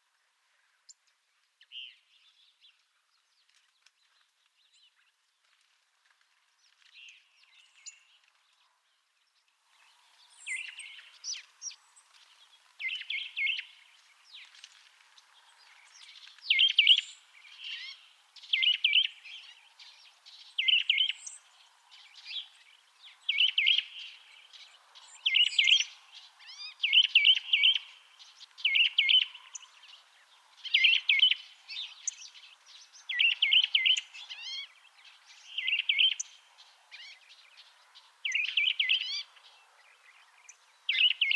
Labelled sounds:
Crissal Thrasher (Toxostoma crissale)
- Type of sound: call